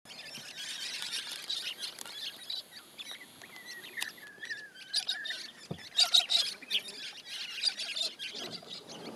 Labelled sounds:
White-browed Woodswallow (Artamus superciliosus)
- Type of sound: flight call
- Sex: female, male
- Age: adult, juvenile
- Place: Ouyen, Mildura Rural City, Victoria, Australia
- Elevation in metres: 80
- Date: 2022-03-14 08:06